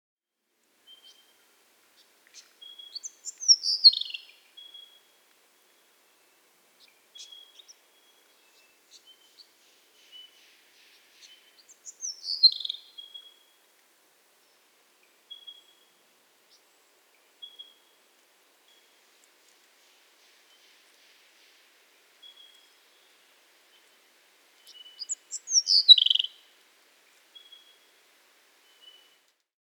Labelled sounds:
Brown Thornbill (Acanthiza pusilla)
- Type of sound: song
- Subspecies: pusilla
- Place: Werrikimbe National Park, Australia
- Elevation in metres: 1100
- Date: 2019-07-25 08:30